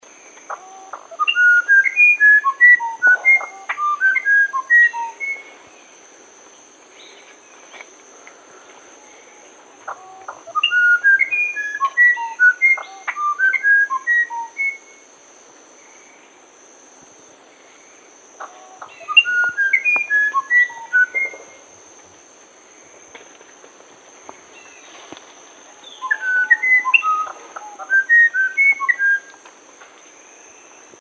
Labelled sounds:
Musician Wren (Cyphorhinus arada)
- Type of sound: song
- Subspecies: salvini
- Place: El Para, east of Archidona, Napo, Ecuador
- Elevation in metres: 750
- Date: 2005-08-29 15:00